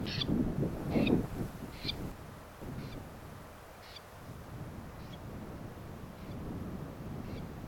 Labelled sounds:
Common Snipe (Gallinago gallinago)
- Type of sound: call, flight call
- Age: adult
- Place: Arrondissement de Brest (near Ushant), Finistere, Brittany, France
- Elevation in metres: 20
- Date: 2021-10-29 15:00